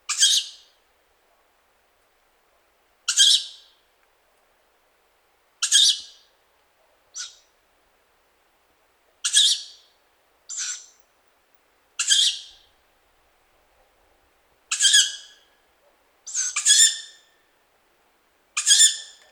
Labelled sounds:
Tawny Owl (Strix aluco)